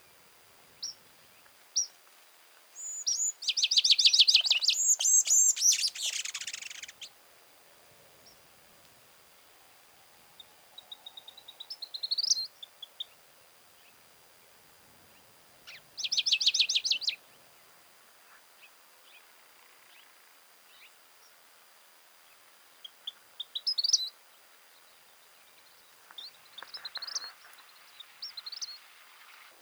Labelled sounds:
Vermilion Flycatcher (Pyrocephalus obscurus)